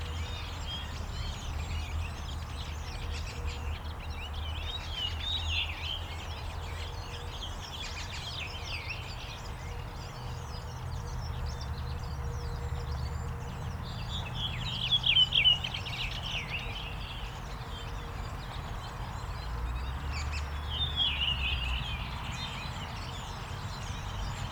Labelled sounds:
Redwing (Turdus iliacus)
- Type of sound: song